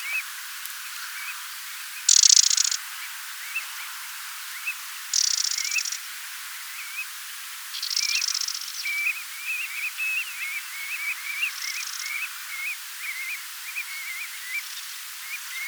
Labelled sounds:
Spectacled Warbler (Curruca conspicillata)
- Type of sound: call
- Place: Saintes-Maries-de-la-Mer, Bouches-du-Rhône, Provence-Alpes-Côte d'Azur, France
- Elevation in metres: 0
- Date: 2017-05-26 20:00